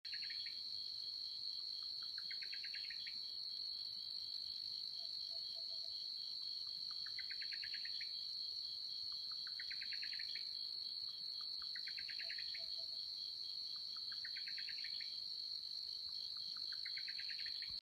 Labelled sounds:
Buff-collared Nightjar (Antrostomus ridgwayi)
- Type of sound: song
- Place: Arizona (near Kearny), Pinal County, Arizona, United States
- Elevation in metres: 850
- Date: 2017-06-27 20:30
- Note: Audio from video recording on iPhone 6. Recorded at a campsite approx 50m from Mineral Creek with mature POFR and SAGO, though bird's location seemed to be in upland mesquite